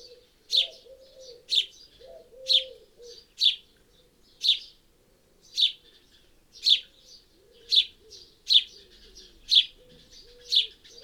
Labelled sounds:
Eurasian Tree Sparrow (Passer montanus)
- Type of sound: call